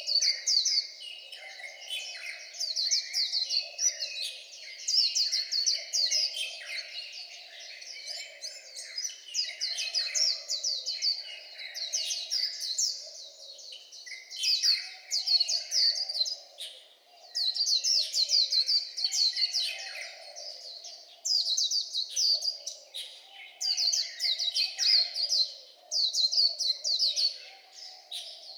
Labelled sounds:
Swinhoe's White-eye (Zosterops simplex)
- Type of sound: dawn song